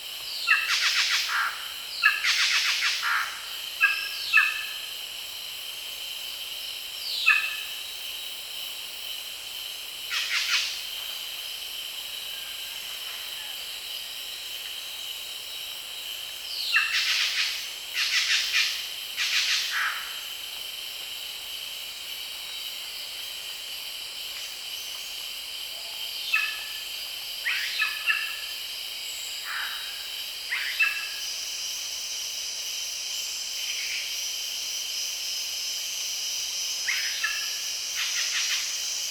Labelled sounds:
Greater Racket-tailed Drongo (Dicrurus paradiseus)
- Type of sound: song
- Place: Kubah National Park, waterfall trail, Sarawak, Malaysia
- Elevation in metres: 340
- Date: 2014-05-24 06:00